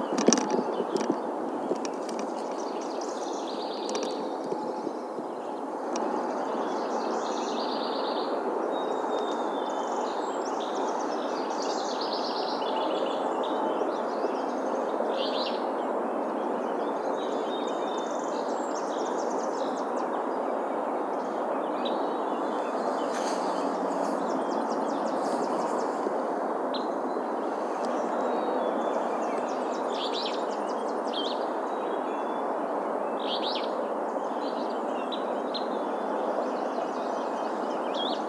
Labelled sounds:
Alder Flycatcher (Empidonax alnorum)